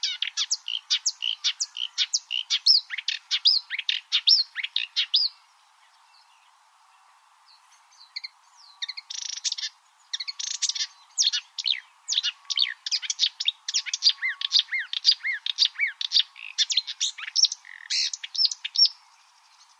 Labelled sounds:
Marsh Warbler (Acrocephalus palustris)
- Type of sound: song